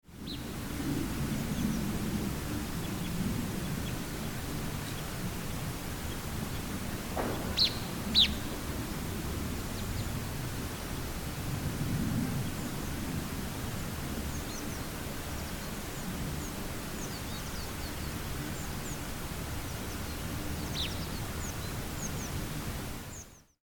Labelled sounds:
Richard's Pipit (Anthus richardi)
- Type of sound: flight call
- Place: Paldiski, Harju maakond, Estonia
- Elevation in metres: 20
- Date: 2018-10-02 09:54